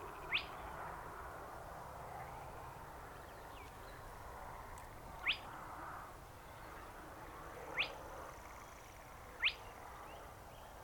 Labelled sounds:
Spotted Crake (Porzana porzana)
- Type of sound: song